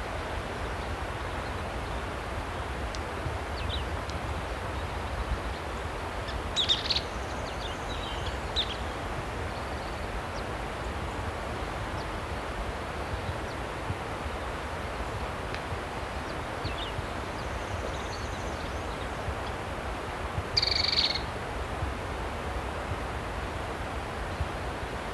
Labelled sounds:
Mouse-colored Tyrannulet (Phaeomyias murina)
- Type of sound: call